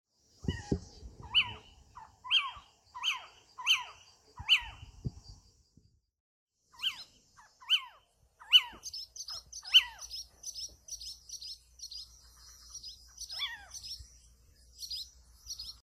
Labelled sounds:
Little Owl (Athene noctua)
- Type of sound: nocturnal flight call
- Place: Yumurtalık, Adana, Turkey
- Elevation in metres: 50
- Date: 2021-07-21 20:13